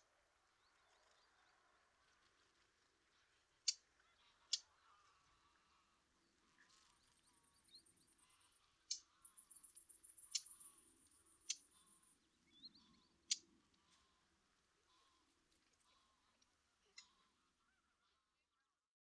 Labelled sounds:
Sedge Warbler (Acrocephalus schoenobaenus)
- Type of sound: call